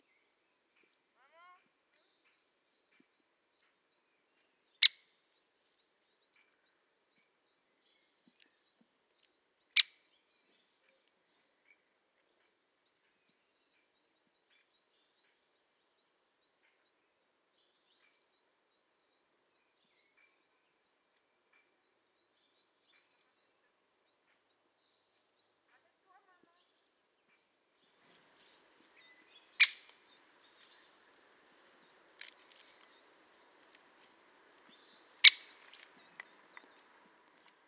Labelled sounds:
Great Spotted Woodpecker (Dendrocopos major)
- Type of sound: call